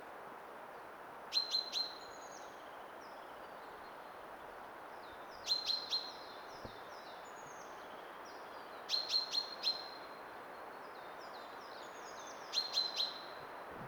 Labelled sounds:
Common Chaffinch (Fringilla coelebs)
- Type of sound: call
- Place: Gmina Czerwionka-Leszczyny (near Szczejkowice), rybnicki, śląskie, Poland
- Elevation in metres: 280
- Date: 2020-03-12 12:30